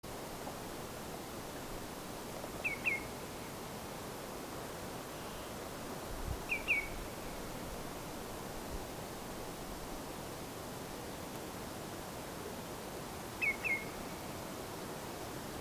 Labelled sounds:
Common Greenshank (Tringa nebularia)
- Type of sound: flight call
- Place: Momskiy Natsional'nyy Ulus, Sakha Republic, Russian Federation
- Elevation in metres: 500
- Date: 2021-06-13 05:30